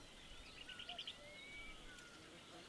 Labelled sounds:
Common Cuckoo (Cuculus canorus)
- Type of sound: call, song
- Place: Fakim, Kiphire, Nagaland, India
- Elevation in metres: 2151
- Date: 2016-05-05 06:30
- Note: Shifting cultivation 1-year old fallow, Tsundang village, Nagaland